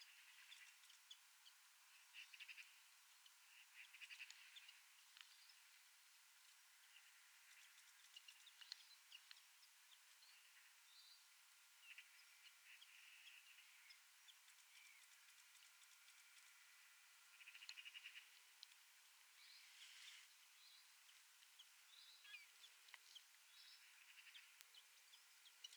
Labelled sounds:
Common Chiffchaff (Phylloscopus collybita)